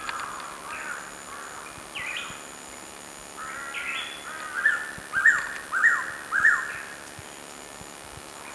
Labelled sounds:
Blue-winged Pitta (Pitta moluccensis)
- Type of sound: call
- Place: Phu Chong Na Yoi National Park, Thailand
- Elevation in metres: 240
- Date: 2021-02-22 07:00